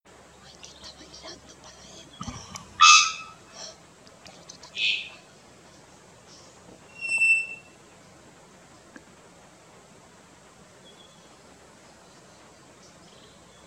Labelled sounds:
Three-wattled Bellbird (Procnias tricarunculatus)
- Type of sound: song
- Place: Children's Eternal Rain Forest Bajo del Tigre, Costa Rica
- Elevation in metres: 1400
- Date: 2019-02-16 14:00